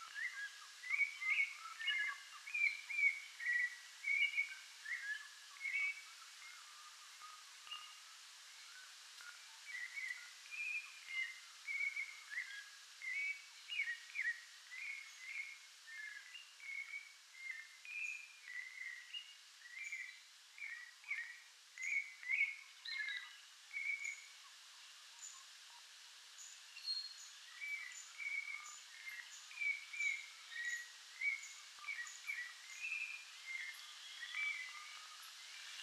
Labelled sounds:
Hauxwell's Thrush (Turdus hauxwelli)
- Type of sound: song